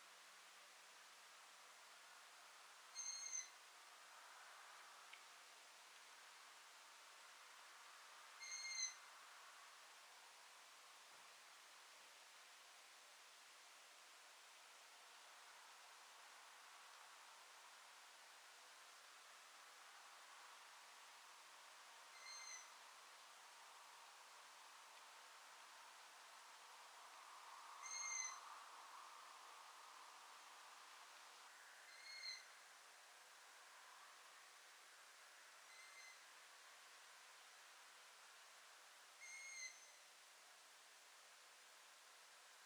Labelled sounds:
Long-eared Owl (Asio otus)
- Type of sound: call